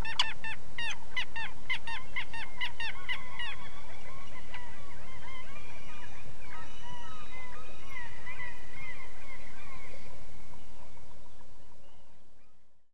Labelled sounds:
Little Gull (Hydrocoloeus minutus)
- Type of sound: call